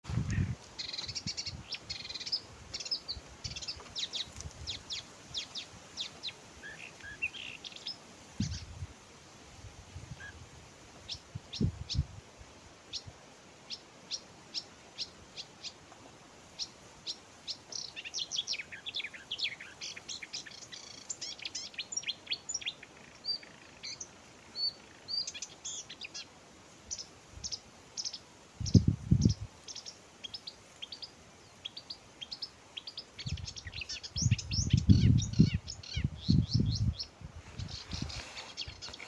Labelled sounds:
Marsh Warbler (Acrocephalus palustris)
- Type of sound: song
- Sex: male
- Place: Nyköping--Saxviken, Sweden
- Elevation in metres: 0
- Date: 2023-05-28 16:48